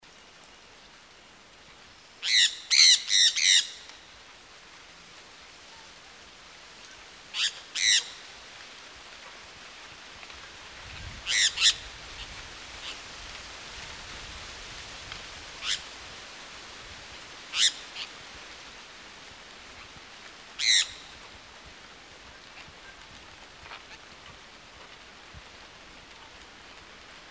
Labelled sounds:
Sulphur-breasted Parakeet (Aratinga maculata)
- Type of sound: alarm call
- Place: Almeirim/Pará, Brazil
- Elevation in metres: 103
- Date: 2009-10-28 15:30